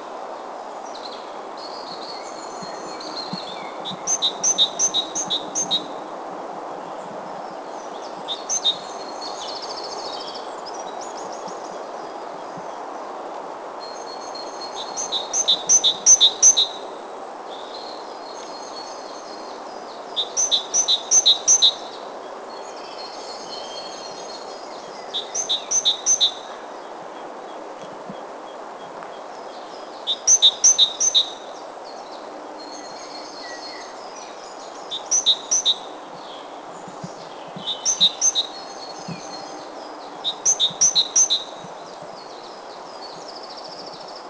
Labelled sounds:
Great Tit (Parus major)
- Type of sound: call